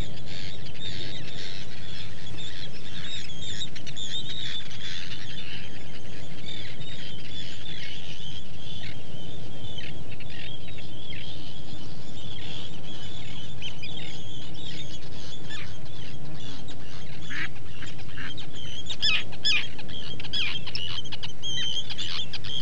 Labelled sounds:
Arctic Tern (Sterna paradisaea)
- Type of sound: flight call